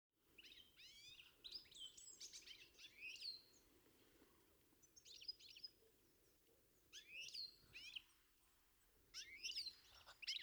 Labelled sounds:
European Goldfinch (Carduelis carduelis)
- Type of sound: song
- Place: Helgøya, Ringsaker, Hedmark, Norway
- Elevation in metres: 280
- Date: 2019-03-15 12:27